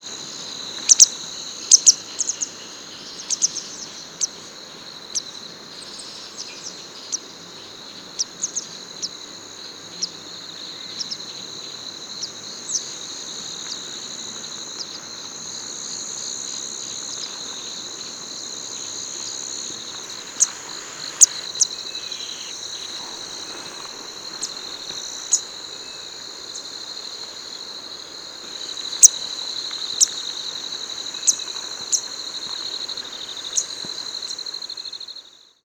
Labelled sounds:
Grey Wagtail (Motacilla cinerea)
- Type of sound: call
- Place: Phong Nha-Ke Bang National Park, Bo Trach District, Quang Binh province, Vietnam
- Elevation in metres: 260
- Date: 2013-01-13 16:54